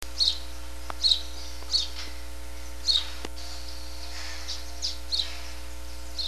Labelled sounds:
House Sparrow (Passer domesticus)
- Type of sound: call
- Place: Bairro do Tirol, Natal, Rio Grande do Norte, Brazil
- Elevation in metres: 0
- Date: 2009-10-31 7:00